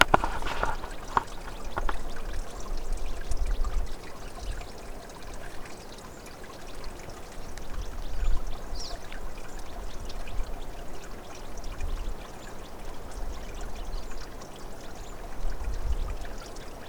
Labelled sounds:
Pine Siskin (Spinus pinus)
- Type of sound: call
- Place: Washington (near Cle Elum), Kittitas County, Washington, United States
- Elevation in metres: 1700
- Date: 2017-07-30 15:00
- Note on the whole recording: The intent of this recording was to capture the calls of the Red Crossbills. Thus, the recording starts fairly early. Type-4 Red Crossbill flight calls are seen in the spectrogram early on (particularly around 0:08.6). The loudest calls on this recording are Pine Siskin. Later on in the recording, Olive-sided Flycatcher calls (individual pips around 1:37.5 and 1:40.5). Rufous Hummingbird rounds out the group at 1:20.8. The Crossbills were feeding and quietly chatting in a cone-heavy Western Hemlock